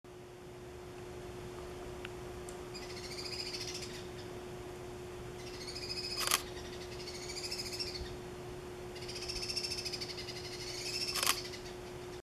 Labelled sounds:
Gold-ringed Tanager (Bangsia aureocincta)
- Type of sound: song
- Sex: female, male
- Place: DMI Arrayanal (Sector la Linda) Mistrato, Risaralda, Colombia
- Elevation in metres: 2300
- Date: 2013-08-18 11:00
- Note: muy activas forrajeando plantas del genero ficus